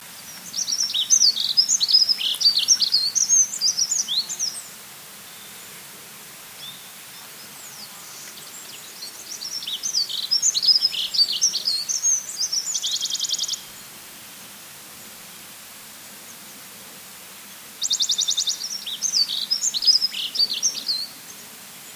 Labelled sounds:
Dunnock (Prunella modularis)
- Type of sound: song
- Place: Saint Pierre de Chartreuse, France
- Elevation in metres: 1750
- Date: 2011-06-15 08:30